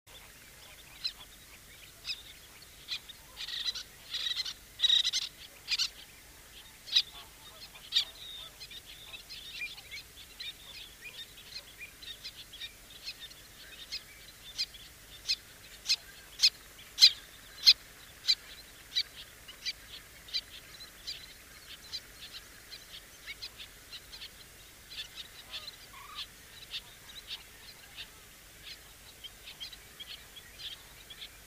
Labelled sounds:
Little Tern (Sternula albifrons)
- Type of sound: flight call
- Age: juvenile
- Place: salinas de bonanza, sanlúcar de barrameda, cádiz, andalucía, Spain
- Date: 2016-08-07